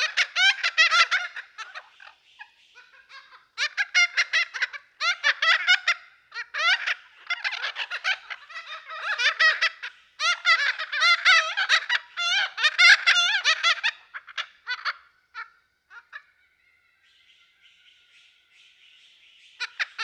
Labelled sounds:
Maroon-fronted Parrot (Rhynchopsitta terrisi)
- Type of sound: call